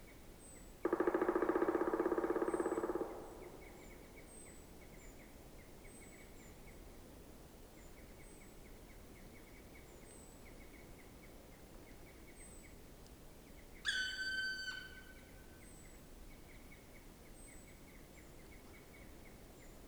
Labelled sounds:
Black Woodpecker (Dryocopus martius)